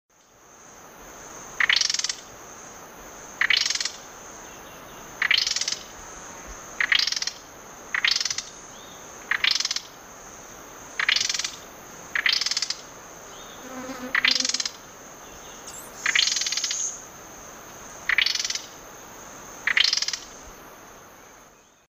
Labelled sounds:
Grey-breasted Wood Wren (Henicorhina leucophrys)
- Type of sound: alarm call
- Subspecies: hilaris
- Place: Pichincha: Mindo area, Ecuador
- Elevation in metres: 1200